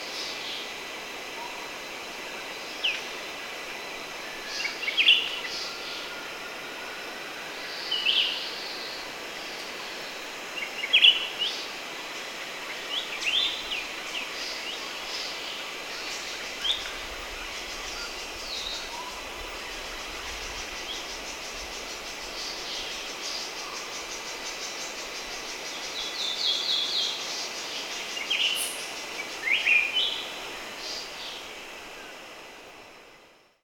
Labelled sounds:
Black-crested Bulbul (Rubigula flaviventris)
- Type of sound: song